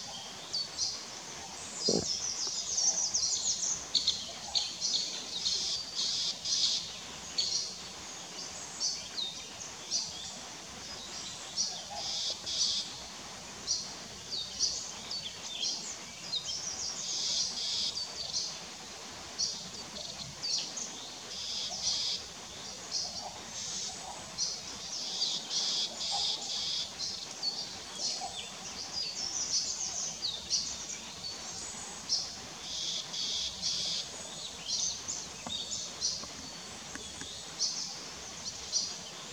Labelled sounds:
Algerian Nuthatch (Sitta ledanti)
- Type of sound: call